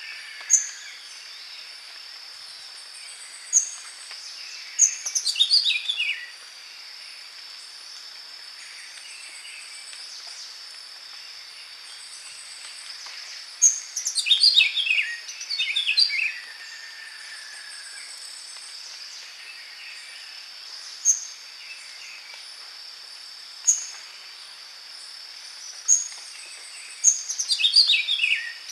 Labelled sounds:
Buff-throated Saltator (Saltator maximus)